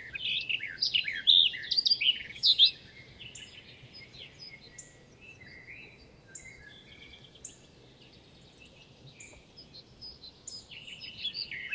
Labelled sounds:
Barred Warbler (Curruca nisoria)